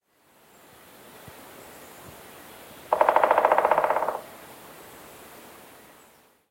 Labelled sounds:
Pileated Woodpecker (Dryocopus pileatus)
- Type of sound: drumming
- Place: Carver Park Reserve, Carver, Minnesota, United States
- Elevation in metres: 300
- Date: 2011-02-19 08:19